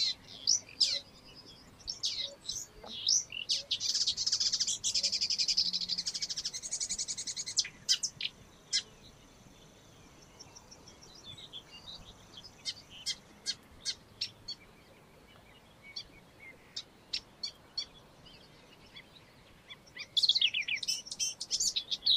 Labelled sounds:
Marsh Warbler (Acrocephalus palustris)
- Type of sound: song